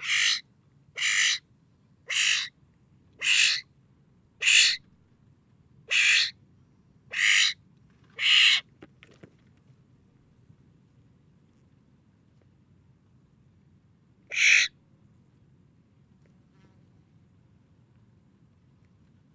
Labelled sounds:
Florida Scrub Jay (Aphelocoma coerulescens)
- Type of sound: call